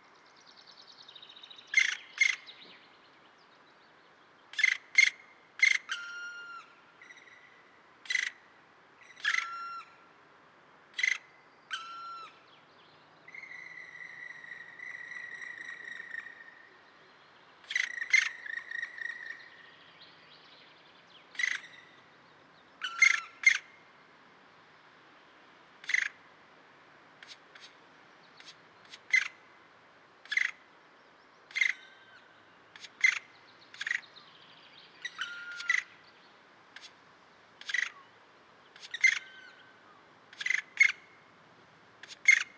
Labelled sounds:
Black Woodpecker (Dryocopus martius)